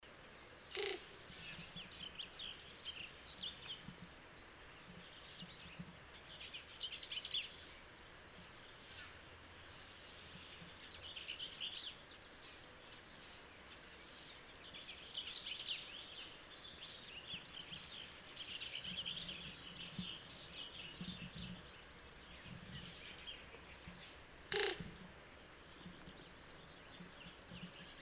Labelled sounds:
Greater Roadrunner (Geococcyx californianus)
- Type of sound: bill rattle
- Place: San Bernardino National Wildlife Refuge, Cochise County, Arizona, United States
- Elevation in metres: 1100
- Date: 2014-08-21 07:39